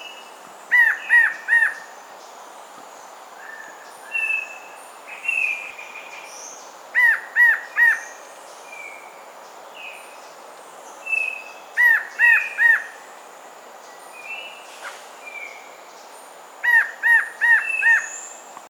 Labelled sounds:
Black-hooded Antshrike (Thamnophilus bridgesi)
- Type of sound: call